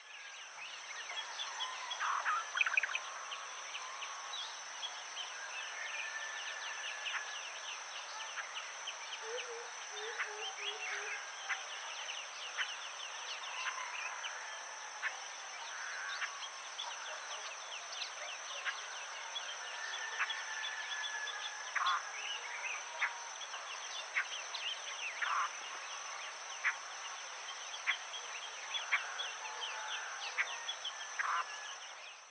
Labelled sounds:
Greater Swamp Warbler (Acrocephalus rufescens)
- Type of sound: call
- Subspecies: rufescens
- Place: Obala, Centre, Cameroon
- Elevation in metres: 550
- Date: 2014-12-13 07:00